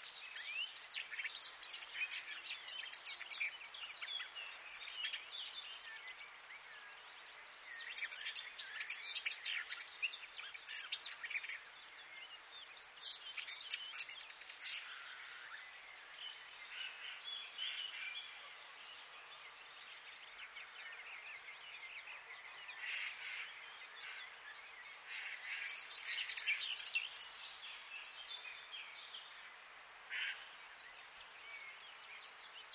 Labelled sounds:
Common Whitethroat (Curruca communis)
- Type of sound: song